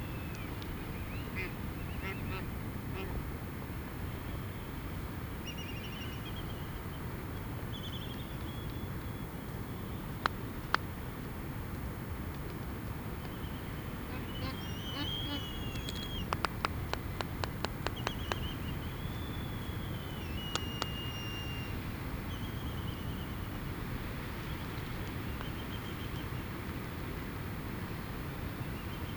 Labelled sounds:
Black-footed Albatross (Phoebastria nigripes)
- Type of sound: call